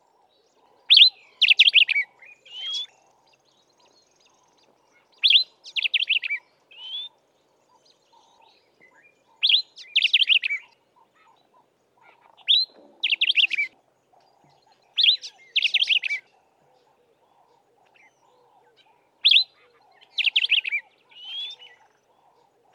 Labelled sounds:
Sombre Greenbul (Andropadus importunus)
- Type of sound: song
- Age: adult
- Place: Makana Local Municipality (near Grahamstown), Western District, Eastern Cape, South Africa
- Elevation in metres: 440
- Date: 2021-05-30 09:00
- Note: Bird seen singing from the top of a bush in the early morning. In this clip it sometimes adds the wheezy whistle at the end of the song phrase